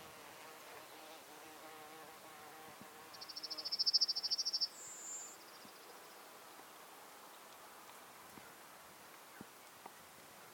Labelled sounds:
Yellowhammer (Emberiza citrinella)
- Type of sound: song